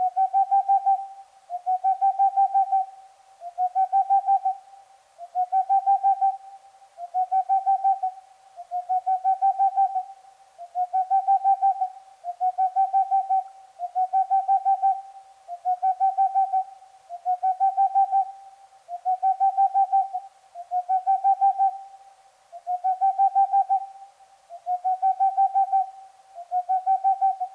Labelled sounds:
Boreal Owl (Aegolius funereus)
- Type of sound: song